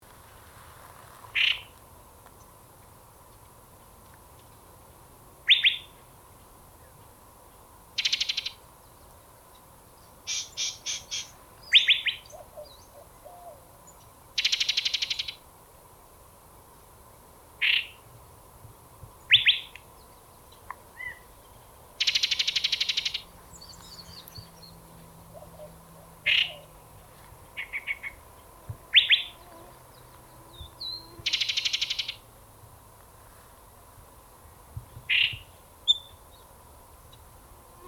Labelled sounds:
Yellow-breasted Chat (Icteria virens)
- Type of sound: imitation, song
- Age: adult
- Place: Winterhaven, Imperial County, California, United States
- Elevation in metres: 50
- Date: 2021-05-02 06:30
- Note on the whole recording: About 15m away in large mesquites near cottonwood stand. Doing impressions of Curve-billed Thrasher calls as part of song